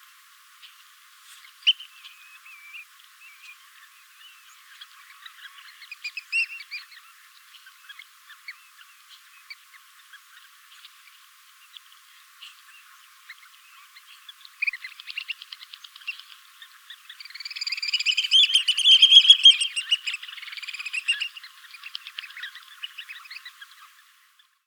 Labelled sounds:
Eurasian Oystercatcher (Haematopus ostralegus)
- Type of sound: call